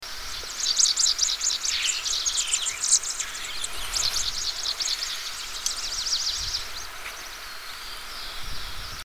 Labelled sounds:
Greater Yellow Finch (Sicalis auriventris)
- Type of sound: song
- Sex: male
- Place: Cerro La Ventana (Los Piletones), Serranía de Ventania, Pdo. Tornquist, Pcia. Bs. As., Argentina
- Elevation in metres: 550
- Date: 2015-12-02 09:30
- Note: Sicalis holmbergi: Fig3Aj BLL 484-35. Song. Lopez-Lanus (2017) A new species of Yellow-Finch (Thraupidae: Sicalis) from